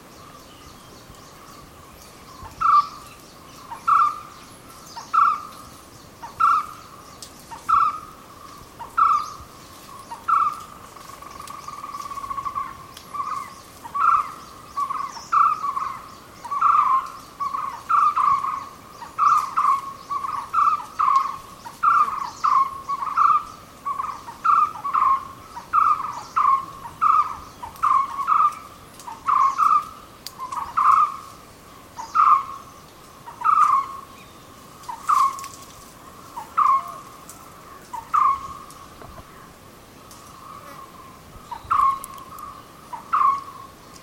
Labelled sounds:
White-cheeked Barbet (Psilopogon viridis)
- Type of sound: call
- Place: Kumbharoshi, Pratapgad, India
- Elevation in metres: 750
- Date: 2011-03-19 09:25